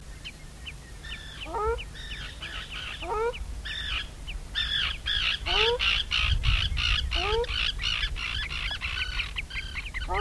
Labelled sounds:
Ruddy Shelduck (Tadorna ferruginea)
- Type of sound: call
- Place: Sichuan; Ruogai, on the edge of the Tibetan Plateau, China
- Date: 1999-05-31
- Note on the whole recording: Previously published on AVoCet as AV5646. Certainty: 100%. ID determined by: seen. GPS: very rough estimate from Google Earth